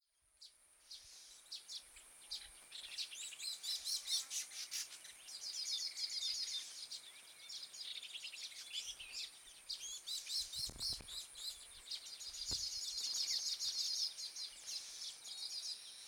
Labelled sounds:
Baya Weaver (Ploceus philippinus)
- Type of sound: call, song
- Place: Yala, Sri Lanka
- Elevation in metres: 10
- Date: 2018-12-16 15:00
- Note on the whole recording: Continual calls from various birds at colony, where individuals repairing and attending nests. High pass filter applied to reduce some background noise